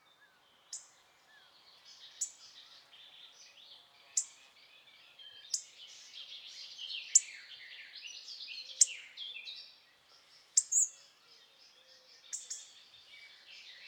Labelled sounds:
Hawfinch (Coccothraustes coccothraustes)
- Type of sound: call
- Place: Arrondissement de Montbard (near Chassey), Côte-d'Or, Bourgogne-Franche-Comté, France
- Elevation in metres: 320
- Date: 2023-06-02 08:00
- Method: in the hand